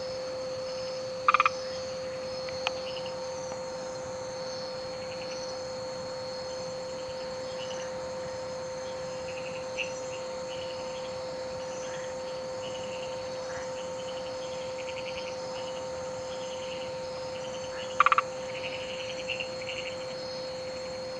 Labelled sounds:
Dendropsophus bifurcus